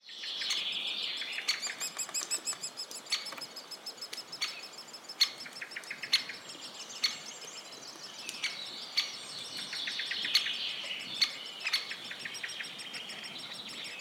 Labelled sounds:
Great Spotted Woodpecker (Dendrocopos major)
- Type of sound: alarm call, begging call
- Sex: female
- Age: adult, nestling
- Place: Stolowe Mts. NP, Kudowa-Zdrój, kłodzki, Województwo dolnośląskie, Poland
- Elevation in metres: 750
- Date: 2023-05-30 09:30
- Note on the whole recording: nest-hole in the spruce, female's alarm call, male feeds nestlings